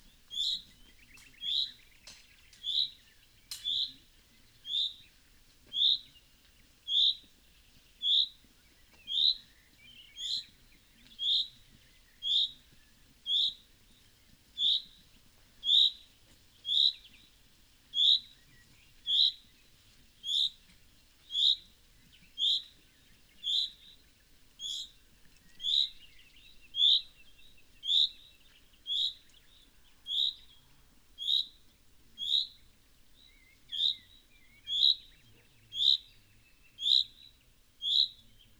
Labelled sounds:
Common Chaffinch (Fringilla coelebs)
- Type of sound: call
- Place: Saint-Bauzille-de-Putois, Hérault, Occitanie, France
- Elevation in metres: 140
- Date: 2019-05-14 10:50